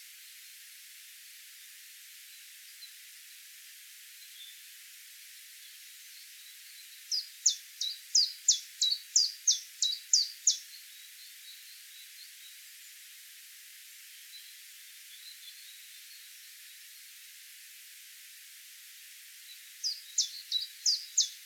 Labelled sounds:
Common Chiffchaff (Phylloscopus collybita)
- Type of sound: song